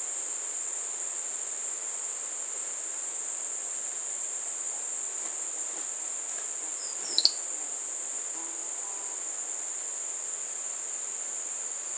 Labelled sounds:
Amazonian Black Tyrant (Knipolegus poecilocercus)
- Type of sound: song